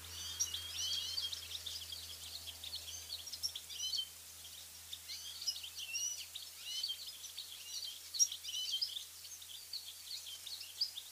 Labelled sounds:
European Goldfinch (Carduelis carduelis)